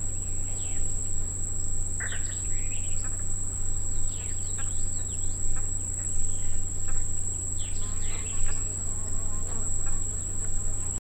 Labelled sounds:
Great Lizard Cuckoo (Coccyzus merlini)